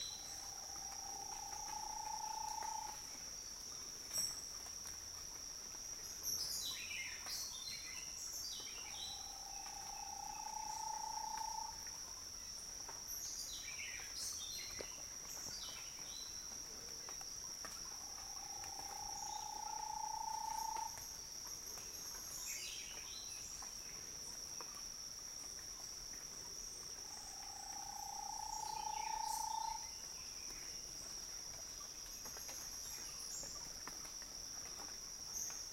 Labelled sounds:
Bahia Tapaculo (Eleoscytalopus psychopompus)
- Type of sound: song
- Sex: male
- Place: Reserva Agua Boa, Ubaitaba, Bahia, Brazil
- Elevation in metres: 110
- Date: 2012-07-13 07:32
- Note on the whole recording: Distance to mic. 15m. Singing from dense clump of treefall branches very near ground, next to thick streamside vegetation. Song in response to another male (also seen earlier) about 60m away